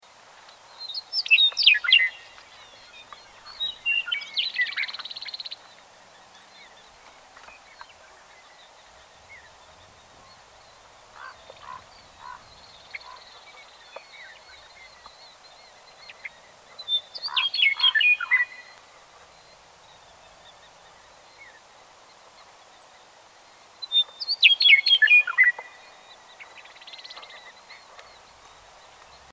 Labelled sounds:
Western Meadowlark (Sturnella neglecta)
- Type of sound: song
- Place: Brewsters Ridge, Mesa Co., Colorado, United States
- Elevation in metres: 1500
- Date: 2015-04-23 08:22